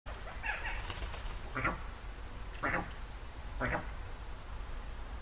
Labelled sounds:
Northern Bald Ibis (Geronticus eremita)
- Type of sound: call
- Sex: female, male
- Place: frontera, cádiz, andalucía, Spain
- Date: 2017-03-01